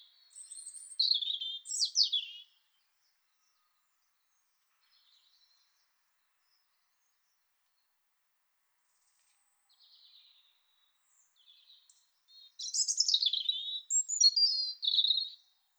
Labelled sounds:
European Robin (Erithacus rubecula)
- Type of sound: song